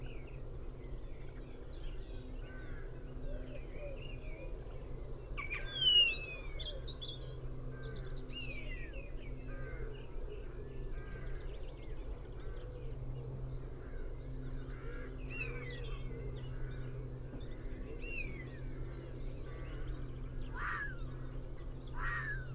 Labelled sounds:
Common Starling (Sturnus vulgaris)
- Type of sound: mimicry/imitation, song
- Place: Ireland (near Buttevant), Cork, County Cork, Ireland
- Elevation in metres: 90
- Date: 2021-04-14 9:00